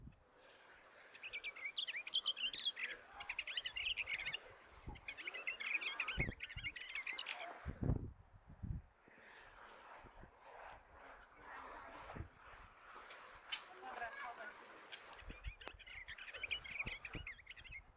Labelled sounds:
Booted Warbler (Iduna caligata)
- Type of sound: song
- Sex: male
- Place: Dune Park, Hel, Pomorskie, Poland
- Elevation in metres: 0
- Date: 2021-06-02 10:30
- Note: 7th record for Poland